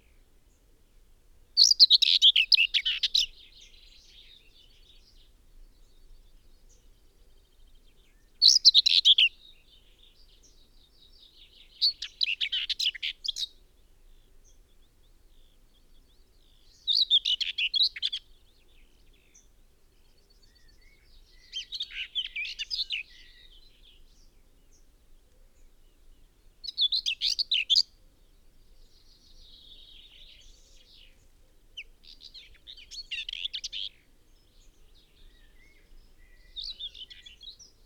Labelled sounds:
Common Whitethroat (Curruca communis)
- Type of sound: song